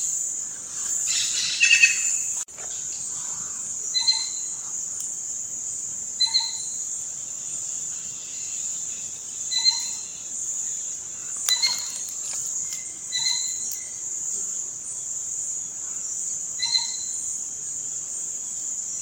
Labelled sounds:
Black-chested Jay (Cyanocorax affinis)
- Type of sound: song